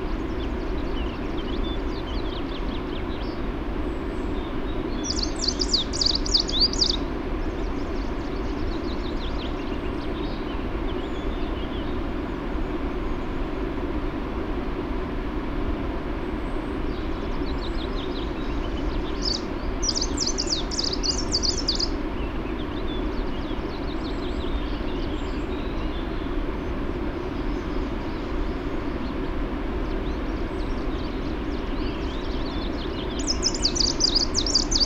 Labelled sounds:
Green Warbler (Phylloscopus nitidus)
- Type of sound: song